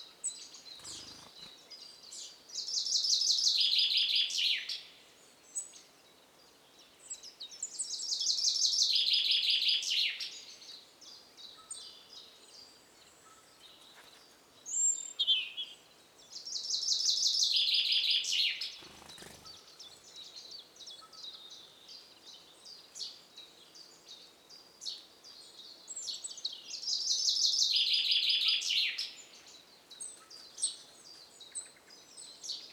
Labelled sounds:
Common Chaffinch (Fringilla coelebs)
- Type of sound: song